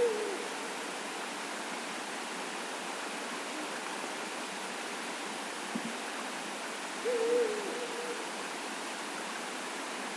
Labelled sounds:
Eurasian Eagle-Owl (Bubo bubo)
- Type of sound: song